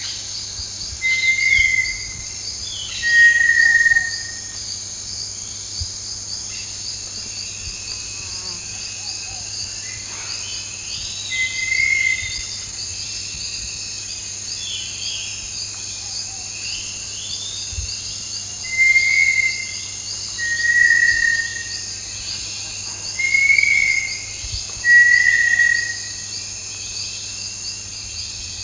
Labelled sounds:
Little Tinamou (Crypturellus soui)
- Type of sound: song
- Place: Cocha Cashu Biological Station, Manu National Park, Peru
- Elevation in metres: 300
- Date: 2001-09-22
- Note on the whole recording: Series of tremulous whisltes. Habitat: Evergreen lowland forest, Flood plain forest. Ref: CC10B230